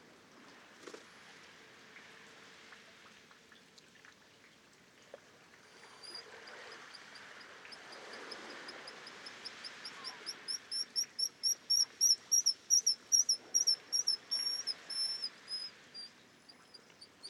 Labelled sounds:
Black Guillemot (Cepphus grylle)